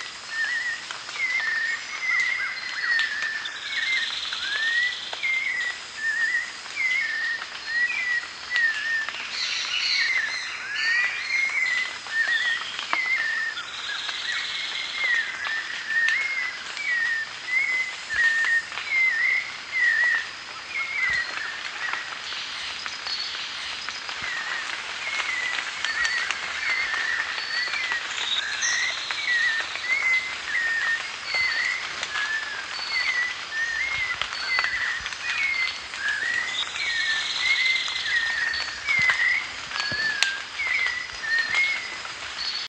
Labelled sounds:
White-necked Thrush (Turdus albicollis)
- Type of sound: song